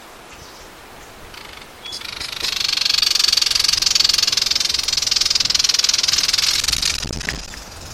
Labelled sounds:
Dark-fronted Babbler (Dumetia atriceps)
- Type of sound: call
- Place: Horton Plains, Sri Lanka
- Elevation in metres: 2100
- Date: 2014-12-13 08:30